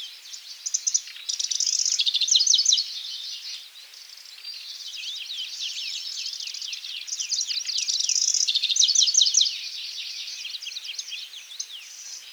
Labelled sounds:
Pallas's Grasshopper Warbler (Helopsaltes certhiola)
- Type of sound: song